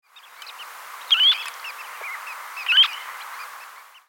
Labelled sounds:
Semipalmated Plover (Charadrius semipalmatus)
- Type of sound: call
- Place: United States Pescadero State Beach, San Mateo, California, United States
- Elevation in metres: 0
- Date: 2012-09-03 14:21